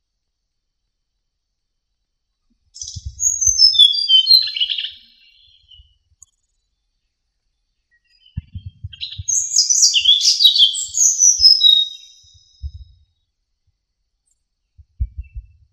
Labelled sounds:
Fulvous-chested Jungle Flycatcher (Cyornis olivaceus)
- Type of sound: song